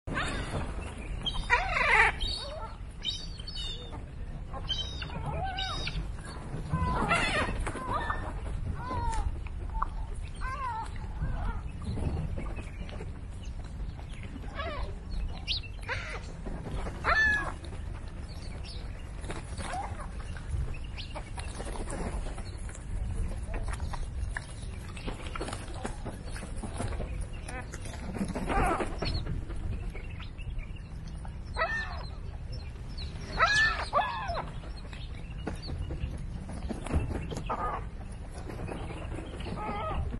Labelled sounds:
Lesser Black-backed Gull (Larus fuscus)
- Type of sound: call, flight call
- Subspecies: heuglini
- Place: Al Gharbia, Abu Dhabi, United Arab Emirates
- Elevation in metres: 2
- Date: 2019-03-05 07:30